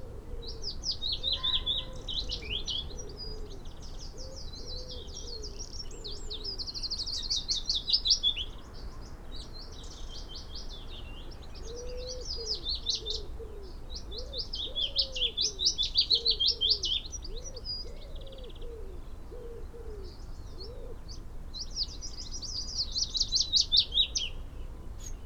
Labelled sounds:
Willow Warbler (Phylloscopus trochilus)
- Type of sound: song